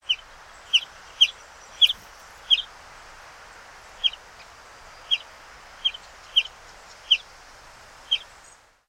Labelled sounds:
European Greenfinch (Chloris chloris)
- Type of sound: call
- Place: Pehtsalo, Laitila, Southwest Finland, Finland
- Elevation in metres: 30
- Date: 2010-07-01 07:00